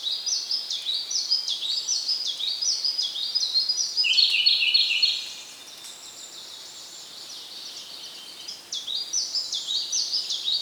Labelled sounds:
Common Chiffchaff (Phylloscopus collybita)
- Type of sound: song